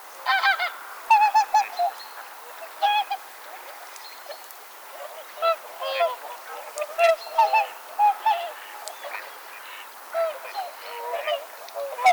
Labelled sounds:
Whooper Swan (Cygnus cygnus)